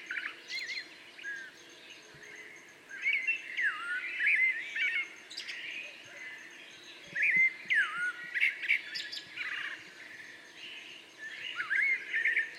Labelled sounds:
Rufous-backed Thrush (Turdus rufopalliatus)
- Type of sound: song